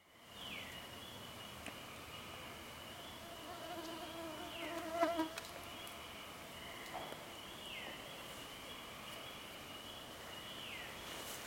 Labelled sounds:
Veery (Catharus fuscescens)
- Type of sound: call
- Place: Peterborough, Peterborough County, Ontario, Canada
- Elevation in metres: 220
- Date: 2015-05-26 09:00
- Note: Calling from pine plantation adjacent to Miller Creek Wetland. Many Veerys around... and that is what I would have called this...except it is way less harsh or rough compared to the other calls I have listened to on xeno-canto. Just thought I should double check before I submit